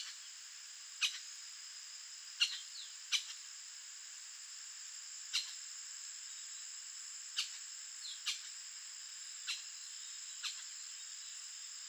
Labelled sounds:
Velasquez's Woodpecker (Melanerpes santacruzi)
- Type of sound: call